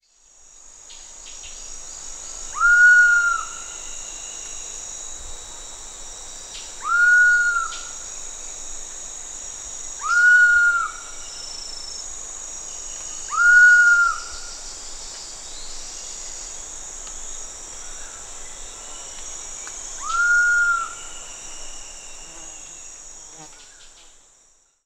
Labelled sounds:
Giant Pitta (Hydrornis caeruleus)
- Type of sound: song
- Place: Malua, Sabah, Borneo, Malaysia
- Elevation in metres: 300